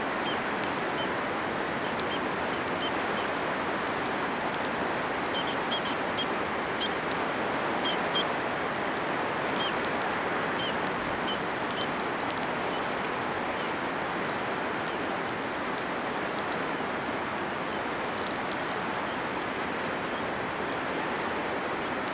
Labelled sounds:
Dunlin (Calidris alpina)
- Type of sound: call, flight call, nocturnal flight call
- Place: Ouessant, Finistère, Bretagne, France
- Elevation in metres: 30
- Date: 2020-08-18 01:00